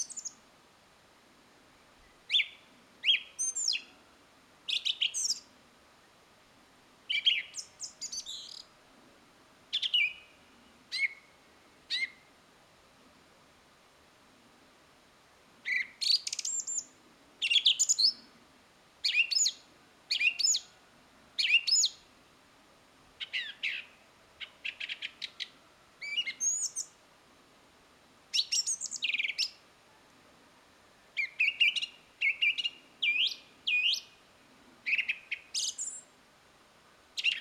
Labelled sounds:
Song Thrush (Turdus philomelos)
- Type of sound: song